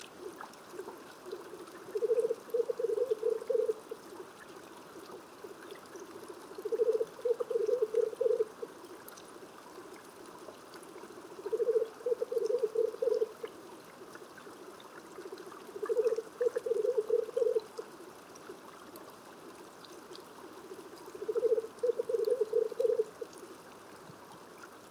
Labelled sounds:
Black Grouse (Lyrurus tetrix)
- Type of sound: song
- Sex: male
- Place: Hamre stadion, Vannøya, Karlsøy, Troms, Norway
- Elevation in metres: 20
- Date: 2018-04-21 08:00
- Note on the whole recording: Zoom F4 telinga , singel male displaying